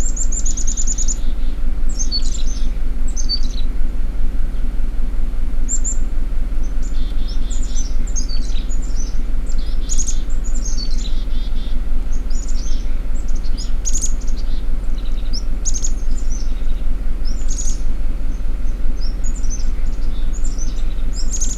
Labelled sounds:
Black-capped Chickadee (Poecile atricapillus)
- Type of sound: call